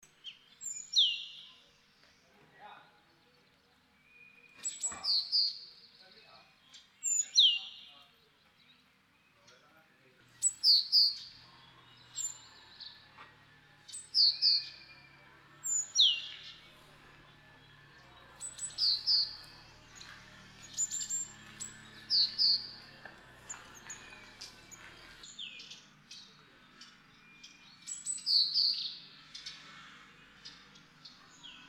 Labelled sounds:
Green-backed Tit (Parus monticolus)
- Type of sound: call
- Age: adult
- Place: Pingqian Ancient Town Hu Bei Sheng, China
- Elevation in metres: 1600
- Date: 2023-05-14 06:15